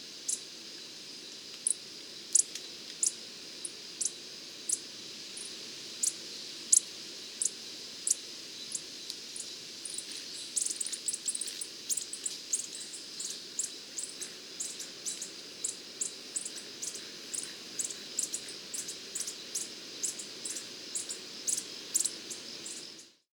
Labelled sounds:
Coppery-headed Emerald (Microchera cupreiceps)
- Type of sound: call